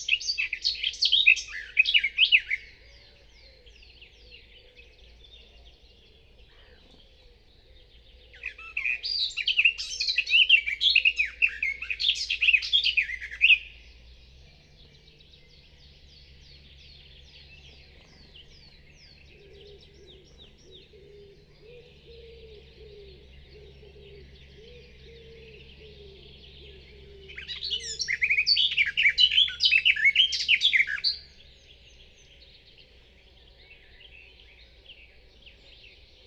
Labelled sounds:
Garden Warbler (Sylvia borin)
- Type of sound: song